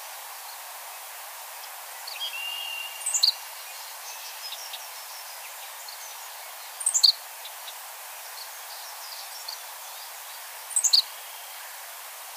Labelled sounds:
Henslow's Sparrow (Centronyx henslowii)
- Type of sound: song